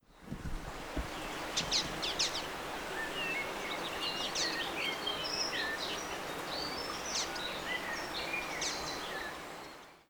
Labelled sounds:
Common Waxbill (Estrilda astrild)
- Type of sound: call
- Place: Povoaçao, S.Miguel, Açores, Portugal
- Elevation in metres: 400
- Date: 2015-07-04 12:30